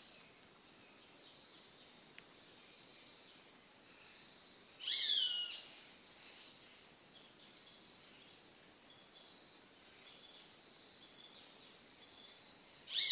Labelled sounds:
Roadside Hawk (Rupornis magnirostris)
- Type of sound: call